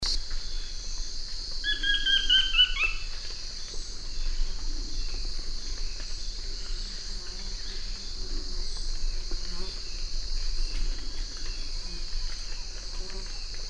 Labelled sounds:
Buff-throated Foliage-gleaner (Automolus ochrolaemus)
- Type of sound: song
- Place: 10km southeast of Borba, AM, Brazil
- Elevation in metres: 40
- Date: 2004-08-16 07:01
- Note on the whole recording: terra firme forest - 2 cuts, natural and after playback